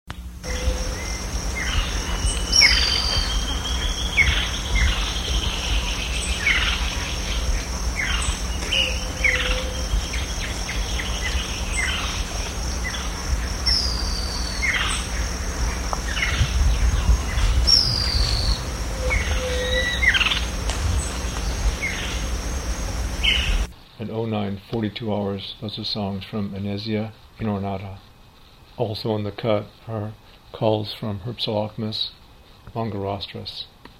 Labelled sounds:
Plain Inezia (Inezia inornata)
- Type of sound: song
- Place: Fazenda Santa Teresa, Rio Pixiam, MT, Brazil
- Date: 2002-06-07 9:42